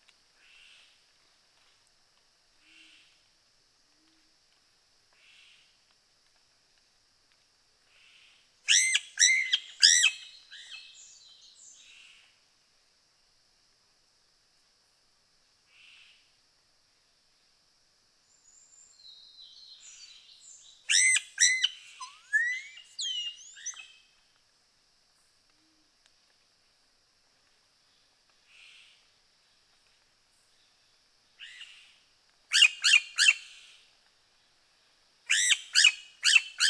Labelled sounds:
Banggai Crow (Corvus unicolor)
- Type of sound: call
- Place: Kokolomboi, Peleng - above village, Indonesia
- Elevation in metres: 900
- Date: 2019-12-30 12:30
- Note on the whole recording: Various calls from a bird perched about 5m off the ground in tall forest